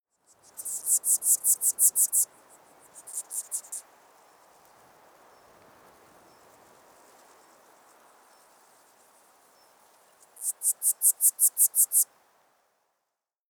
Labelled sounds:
Mieg's Saddle Bush-cricket (Neocallicrania miegii)
- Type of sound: calling song
- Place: Monton de Trigo, Segovia, Castilla y León, Spain
- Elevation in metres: 2000
- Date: 2017-07-14 21:40